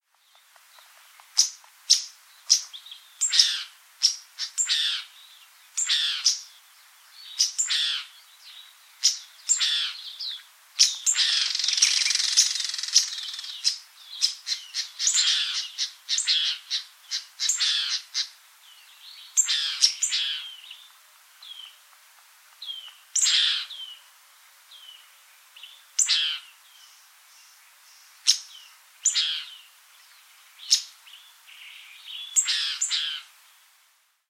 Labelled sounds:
Black-backed Puffback (Dryoscopus cubla)
- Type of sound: call
- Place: Near Port Alfred, Eastern Cape, South Africa
- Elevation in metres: 90
- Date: 2019-08-10 09:30
- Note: Interaction between two birds in riverine bush